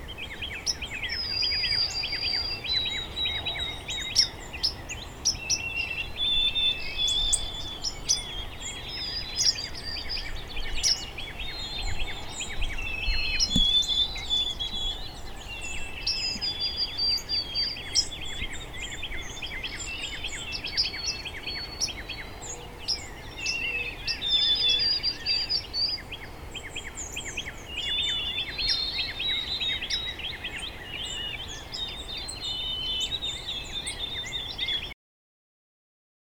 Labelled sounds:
White-throated Sparrow (Zonotrichia albicollis)